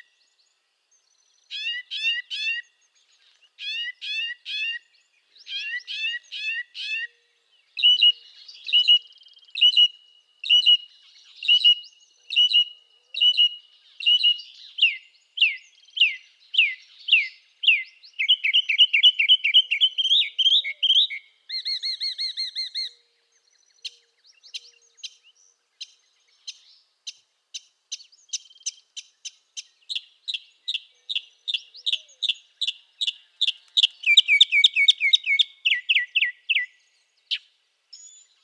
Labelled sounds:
Northern Mockingbird (Mimus polyglottos)